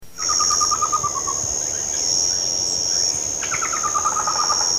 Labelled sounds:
Manu Antbird (Cercomacra manu)
- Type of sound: call
- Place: Amazonia Lodge, Alto Madre de Dios, Peru
- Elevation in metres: 500
- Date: 2004-08-26